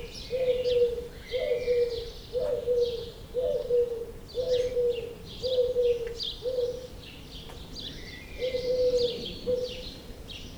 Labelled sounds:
Eurasian Collared Dove (Streptopelia decaocto)